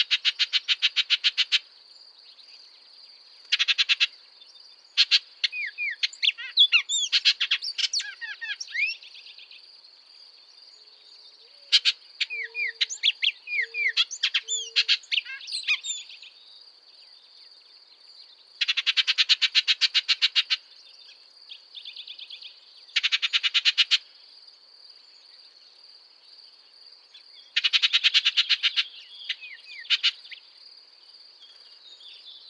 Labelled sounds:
Bullock's Oriole (Icterus bullockii)